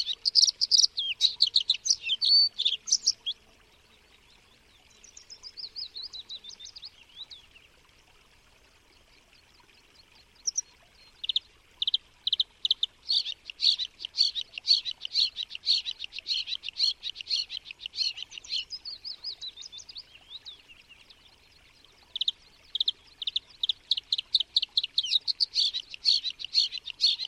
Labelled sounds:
Bluethroat (Luscinia svecica)
- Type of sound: song